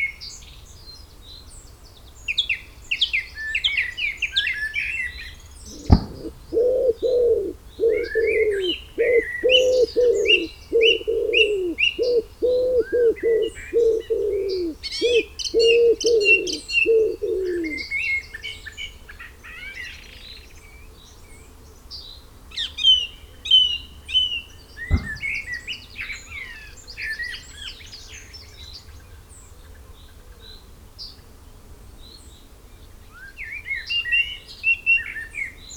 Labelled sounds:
Common Wood Pigeon (Columba palumbus)